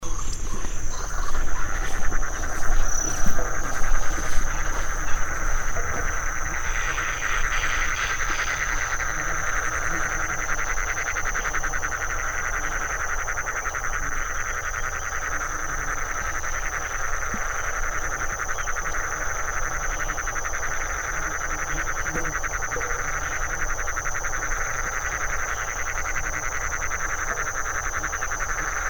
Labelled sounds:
Greater Ani (Crotophaga major)
- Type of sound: chorus
- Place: Reserva Natural da Vale do Rio Doce, ES, Brazil
- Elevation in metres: 40
- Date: 2004-03-14 17:05